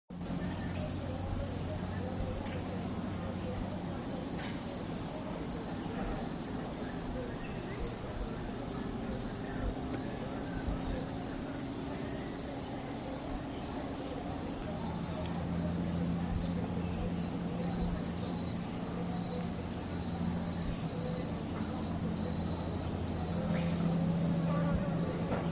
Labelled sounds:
Fan-tailed Warbler (Basileuterus lachrymosus)
- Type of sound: call
- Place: La Venta del Sur, Francisco Morazán, Honduras
- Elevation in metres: 750
- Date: 2019-07-23 08:30